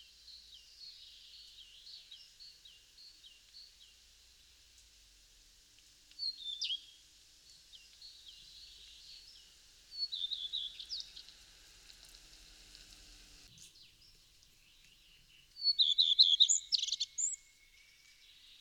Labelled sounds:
Common Redstart (Phoenicurus phoenicurus)
- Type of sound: song